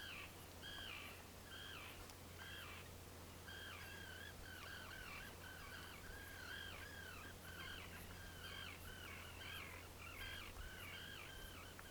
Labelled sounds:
Common Tern (Sterna hirundo)